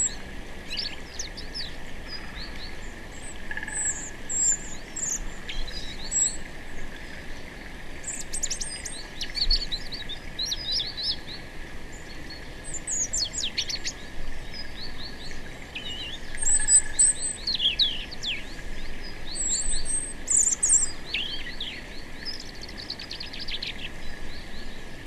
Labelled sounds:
European Robin (Erithacus rubecula)
- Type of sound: song